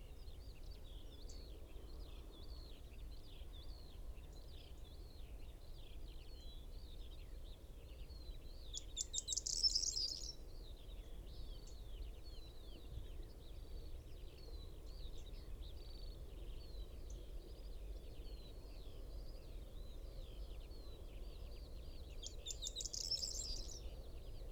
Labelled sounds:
Corn Bunting (Emberiza calandra)
- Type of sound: song